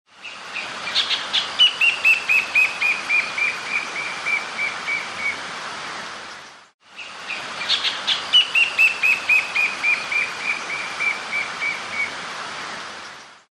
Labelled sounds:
Pacific Hornero (Furnarius cinnamomeus)
- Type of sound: song
- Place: Finca El Cristal, Cajanuma, Loja, Ecuador
- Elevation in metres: 2000
- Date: 2017-05-18 08:00